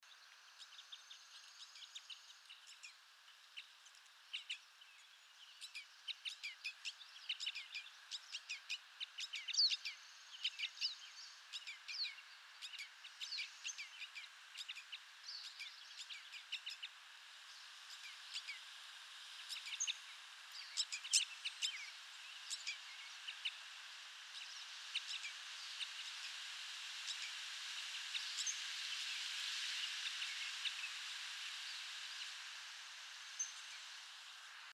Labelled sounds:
Cassia Crossbill (Loxia sinesciuris)
- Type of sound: call
- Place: Diamondfield Jack Campground, South Hills, Sawtooth National Forest, Cassia County, Idaho, United States
- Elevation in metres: 2100
- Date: 2018-06-14 07:03
- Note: mostly perched